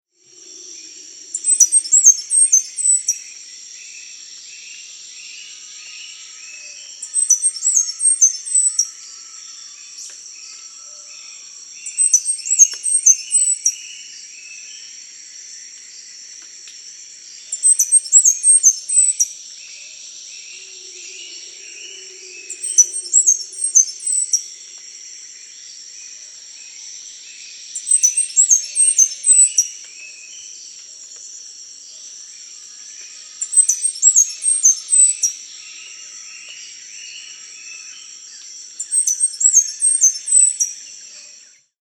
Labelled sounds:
Orange-billed Sparrow (Arremon aurantiirostris)
- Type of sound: song
- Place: La Selva biological station, Heredia, Costa Rica
- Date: 2010-03-13 06:00
- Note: (Background: Great Tinamou, Bright-rumped Attila, Barred Woodcreeper, Cocoa Woodcreeper)